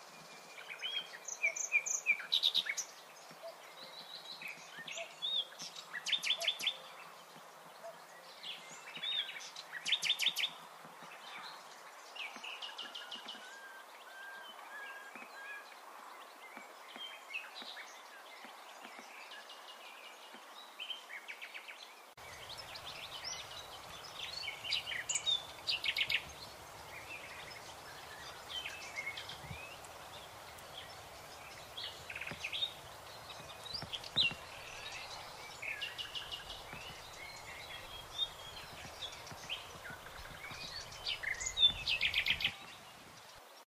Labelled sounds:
Common Nightingale (Luscinia megarhynchos)
- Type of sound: song